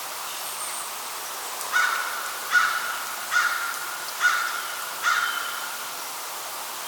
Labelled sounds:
American Crow (Corvus brachyrhynchos)
- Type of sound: call
- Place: Chenango Valley State Park, Broome County, New York, United States
- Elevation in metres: 300
- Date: 2015-10-11 09:00